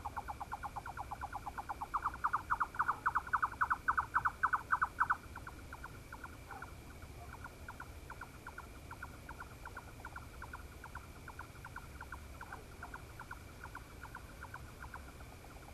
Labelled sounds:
Red-necked Nightjar (Caprimulgus ruficollis)